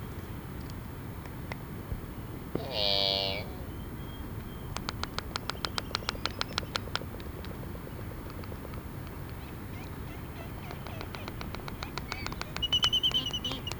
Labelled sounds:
Black-footed Albatross (Phoebastria nigripes)
- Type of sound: call
- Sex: female, male
- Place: Sand Island, Midway Atoll, United States
- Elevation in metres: 0
- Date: 1997-12-25 16:30
- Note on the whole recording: Black-footed albatross soundscape ... unfiltered ... parabolic ... pair making quiet calls and bill clapperings ... recorder noise